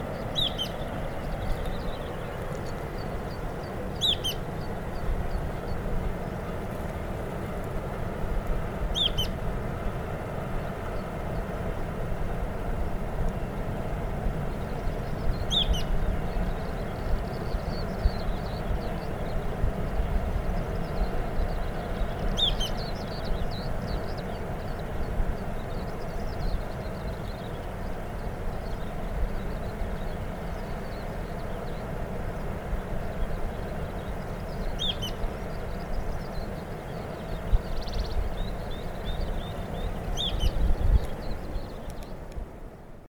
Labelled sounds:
Cape Rockjumper (Chaetops frenatus)
- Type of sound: call